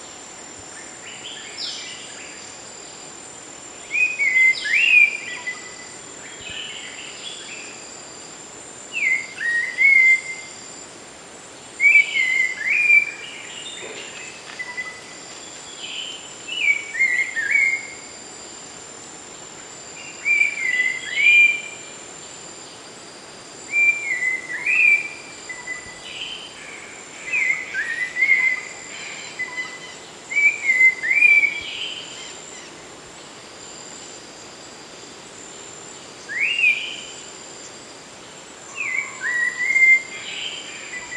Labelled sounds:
Abbott's Babbler (Malacocincla abbotti)
- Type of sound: song